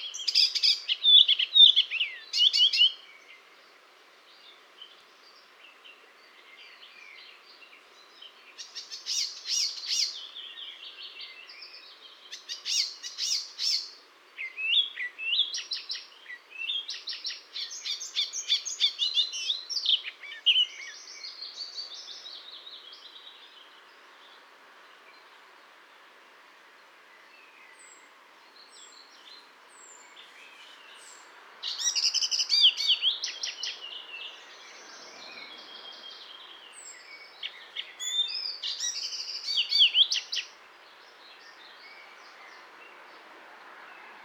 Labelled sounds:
Icterine Warbler (Hippolais icterina)
- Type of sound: song